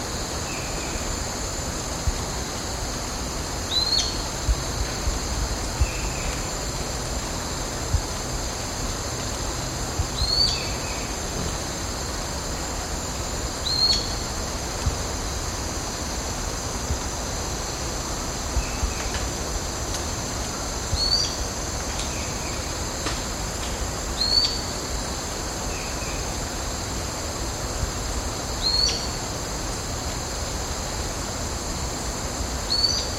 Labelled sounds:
White-lored Tyrannulet (Ornithion inerme)
- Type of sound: song